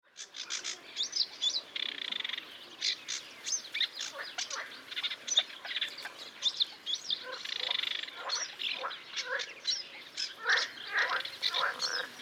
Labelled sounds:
Eurasian Reed Warbler (Acrocephalus scirpaceus)
- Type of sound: song
- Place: Ali Zaghifar, Dezful Khuzestan Province, Iran
- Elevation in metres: 140
- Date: 2017-04-13 10:21